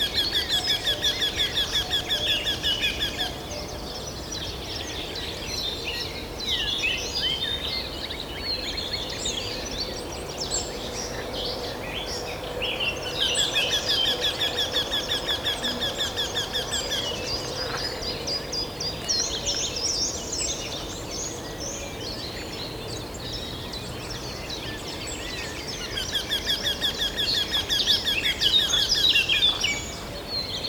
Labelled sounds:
Eurasian Wryneck (Jynx torquilla)
- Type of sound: song